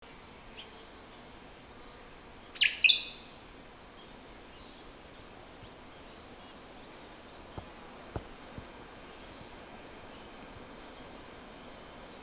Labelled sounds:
Omao (Myadestes obscurus)
- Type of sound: call
- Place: Hakalau NWR, E slope Mauna Kea, Hawai'i (Big Island), HA, United States
- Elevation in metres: 1900
- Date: 2010-06-16 13:00